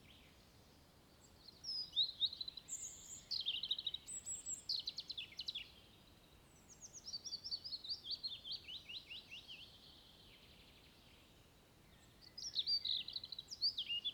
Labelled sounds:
European Robin (Erithacus rubecula)
- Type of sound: song